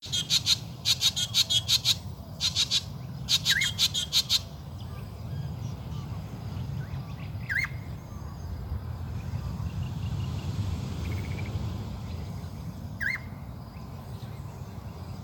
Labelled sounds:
Spangled Drongo (Dicrurus bracteatus)
- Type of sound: song
- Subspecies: baileyi
- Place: Charles Darwin University, Darwin Municipality, Northern Territory, Australia
- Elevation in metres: 10
- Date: 2021-04-27 06:50